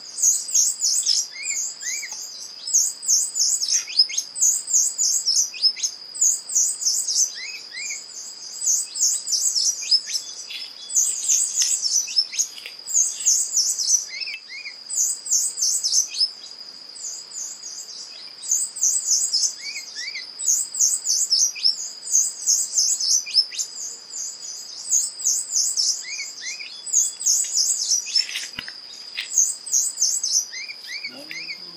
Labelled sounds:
Cinnamon-throated Hermit (Phaethornis nattereri)
- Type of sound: song